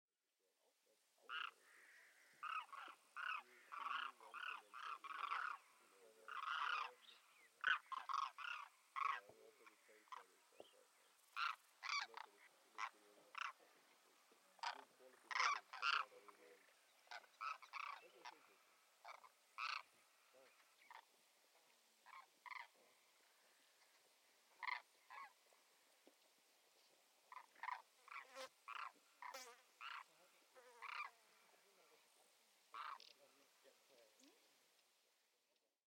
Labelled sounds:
Demoiselle Crane (Grus virgo)
- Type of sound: call
- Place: Khurkh Bird Ringing Station, Binder, Khentii, Mongolia
- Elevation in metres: 1100
- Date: 2022-08-29 11:30